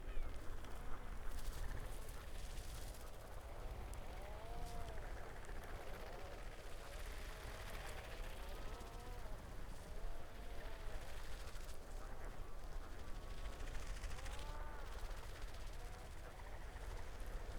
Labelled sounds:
Atlantic Puffin (Fratercula arctica)
- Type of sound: call, wing beats
- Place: Marloes and St. Brides, Pembrokeshire, Wales, United Kingdom
- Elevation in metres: 20
- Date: 2016-05-16 21:09